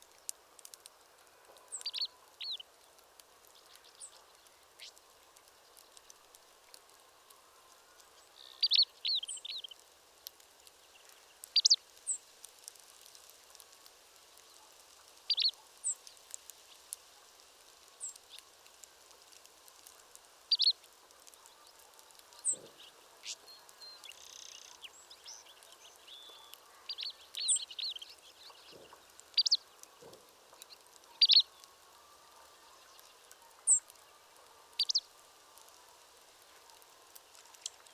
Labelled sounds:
Buff-breasted Flycatcher (Empidonax fulvifrons)